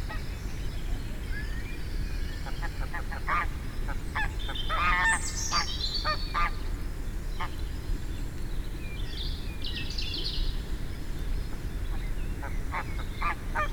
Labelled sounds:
Greylag Goose (Anser anser)
- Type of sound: call